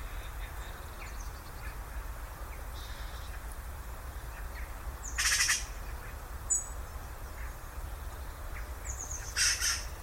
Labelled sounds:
Eurasian Magpie (Pica pica)
- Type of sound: call